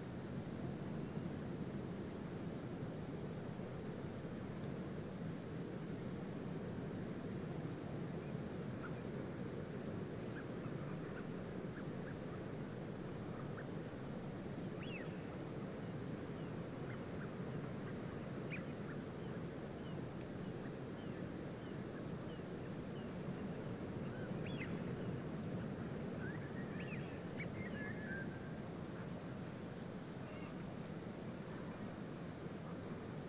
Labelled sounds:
Redwing (Turdus iliacus)
- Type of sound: nocturnal flight call